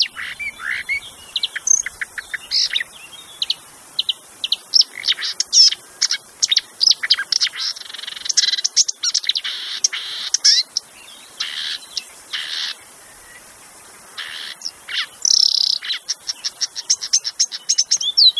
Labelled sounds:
Marsh Warbler (Acrocephalus palustris)
- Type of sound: song